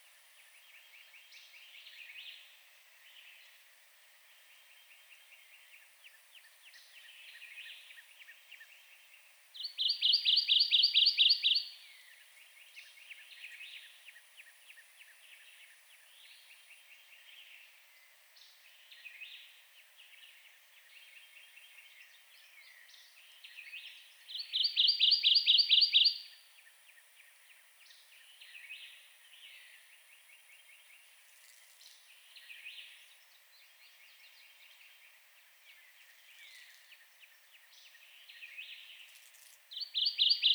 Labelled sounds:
Kentucky Warbler (Geothlypis formosa)
- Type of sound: song